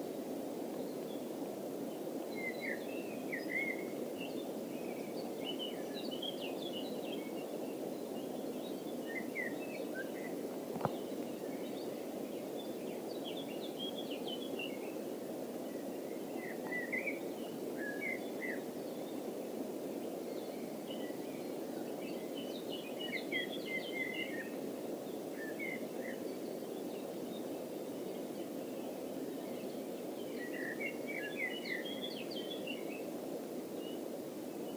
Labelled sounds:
Common Blackbird (Turdus merula)
- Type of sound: song